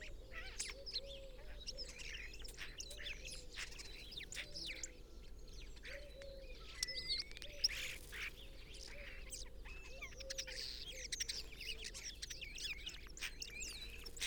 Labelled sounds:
Common Starling (Sturnus vulgaris)
- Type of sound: call